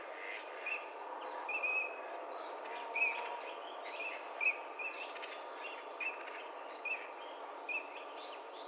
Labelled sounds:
Eurasian Teal (Anas crecca)
- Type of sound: call
- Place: Marais de Mousterlin, France
- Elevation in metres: 10
- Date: 2023-12-15 09:30